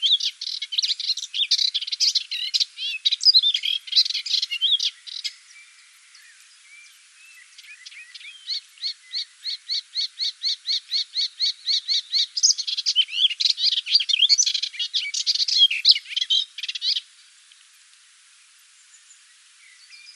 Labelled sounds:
Melodious Warbler (Hippolais polyglotta)
- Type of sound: song